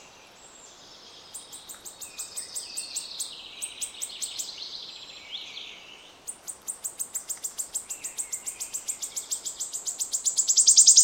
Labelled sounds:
Wood Warbler (Phylloscopus sibilatrix)
- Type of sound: song